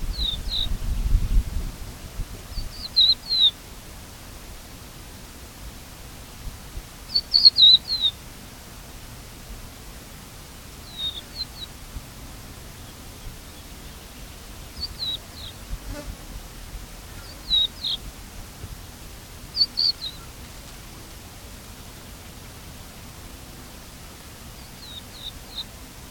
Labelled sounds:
Crested Lark (Galerida cristata)
- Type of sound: call